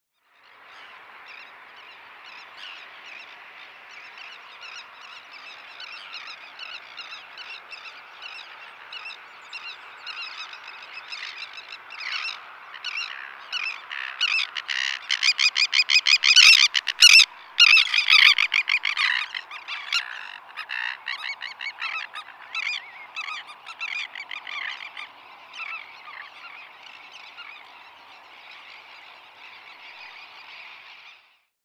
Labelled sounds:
Elegant Tern (Thalasseus elegans)
- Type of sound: display flight
- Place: Bolsa Chica Ecological Preserve, Huntington Beach, Orange County, California, United States
- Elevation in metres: 0
- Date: 2015-04-09 09:23
- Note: pair in brief display flight near colony